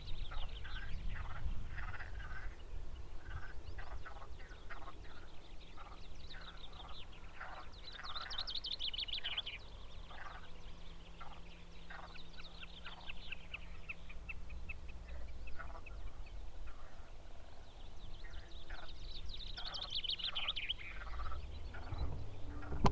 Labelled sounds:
Common Chaffinch (Fringilla coelebs)